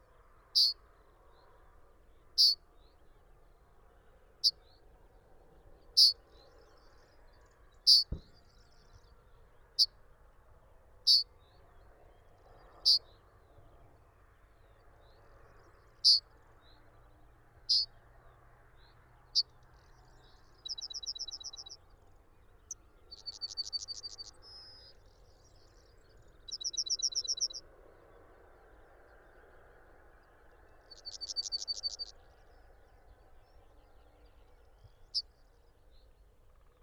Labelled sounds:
Yellowhammer (Emberiza citrinella)